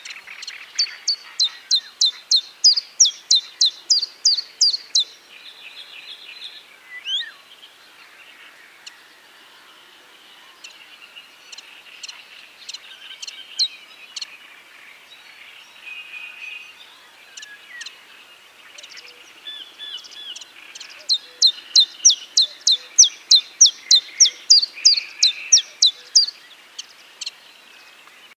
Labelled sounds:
Common Chiffchaff (Phylloscopus collybita)
- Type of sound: song